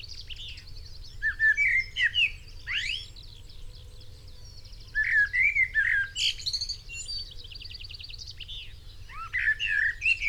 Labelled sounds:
Common Blackbird (Turdus merula)